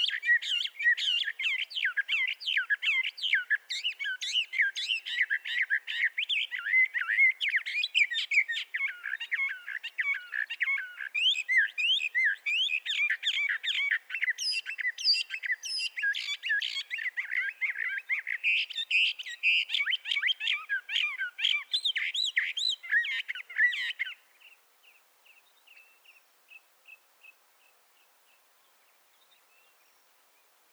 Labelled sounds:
Bendire's Thrasher (Toxostoma bendirei)
- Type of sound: song